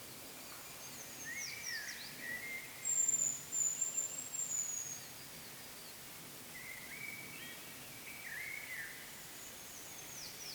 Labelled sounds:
Hazel Grouse (Tetrastes bonasia)
- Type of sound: song
- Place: Bellefontaine, Jura, Bourgogne-Franche-Comté, France
- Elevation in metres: 1300
- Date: 2021-04-19 06:30